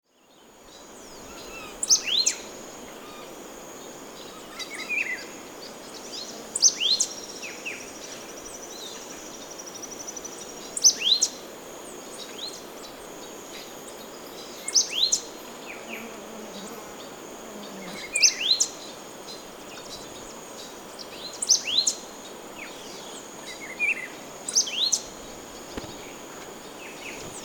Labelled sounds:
White-lored Euphonia (Euphonia chrysopasta)
- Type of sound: song
- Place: Papaïchton, Abattis Kottica, French Guiana
- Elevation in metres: 50
- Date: 2011-09-10